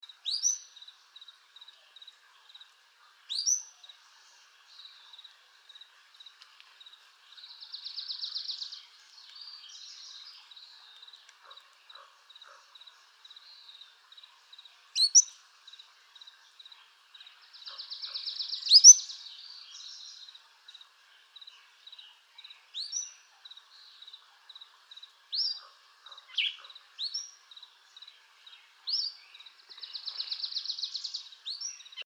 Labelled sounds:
Cordilleran Flycatcher (Empidonax occidentalis)
- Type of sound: call
- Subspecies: hellmayri
- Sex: male
- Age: adult
- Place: Cave Creek Canyon, Middle Fork, Chiricahua Mountains, Cochise County, Arizona, United States
- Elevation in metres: 1600
- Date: 2022-06-05 06:39
- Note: seen naked eye; fairly high in sycamores along a small stream